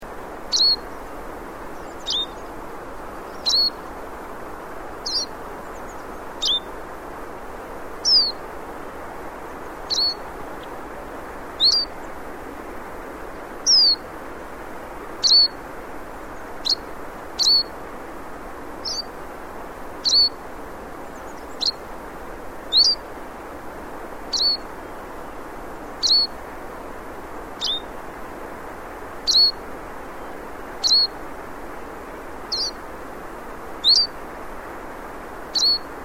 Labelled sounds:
Yellow-bellied Siskin (Spinus xanthogastrus)
- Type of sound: call, song, calls (song-like)
- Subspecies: stejnegeri
- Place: Obrajes, 40 minutes downstream from Pelechuco, La Paz 3300 -, Bolivia
- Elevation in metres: 3500
- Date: 1994-01-13 6:15